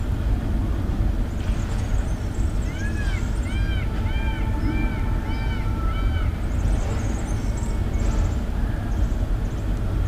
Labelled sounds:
Indian Peafowl (Pavo cristatus)
- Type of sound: call
- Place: São Nicolau (near Lisboa), Lisbon, Lisboa, Portugal
- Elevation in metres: 10
- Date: 2022-04-24 09:22